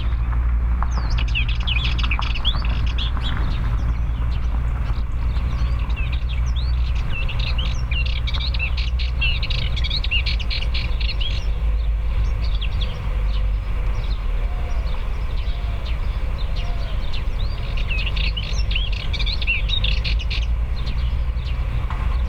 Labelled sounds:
Sardinian Warbler (Curruca melanocephala)
- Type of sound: song
- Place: Mas d'Agon, Camargue, France
- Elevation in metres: 0
- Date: 2023-07-13 09:00